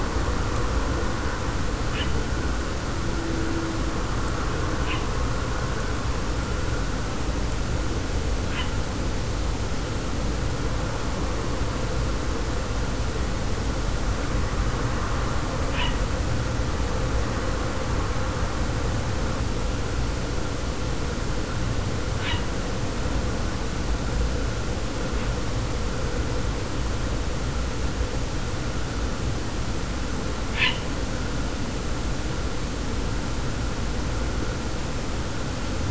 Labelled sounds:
Grey Heron (Ardea cinerea)
- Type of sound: nocturnal flight call
- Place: Cuenca Alta del Manzanares (near Soto del Real), Madrid, Comunidad de Madrid, Spain
- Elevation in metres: 950
- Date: 2022-03-28 21:30